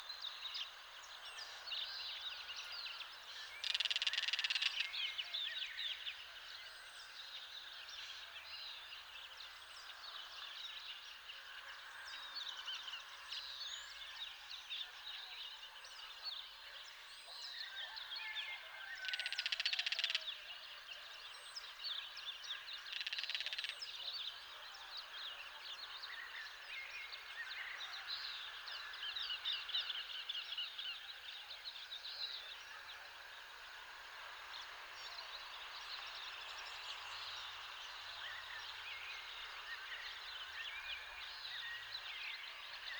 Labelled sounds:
Crested Caracara (Caracara plancus)
- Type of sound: call
- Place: Oaxaca, San Augustin Etla, terreno de Golf, Mexico
- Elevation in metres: 1700
- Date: 2020-05-07 07:30
- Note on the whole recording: wildtronics mono amplified, Tascam Dr05